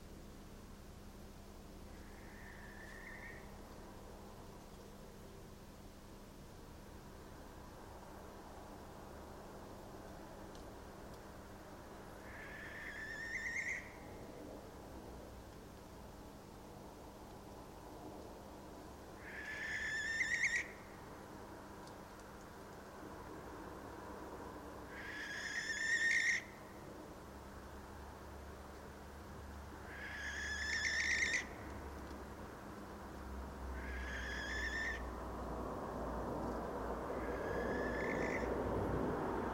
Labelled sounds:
Western Barn Owl (Tyto alba)
- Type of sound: nocturnal flight call
- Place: Great Britain (near Malmesbury), Wiltshire, England, United Kingdom
- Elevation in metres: 80
- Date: 2021-08-03 00:09
- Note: Overflight of barn owl